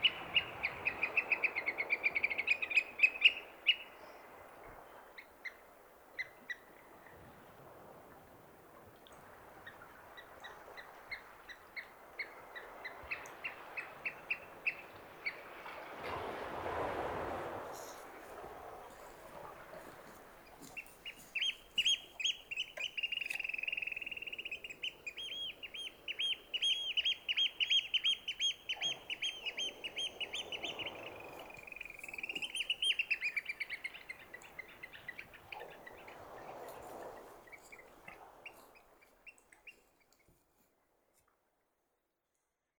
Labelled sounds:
Eurasian Oystercatcher (Haematopus ostralegus)
- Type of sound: call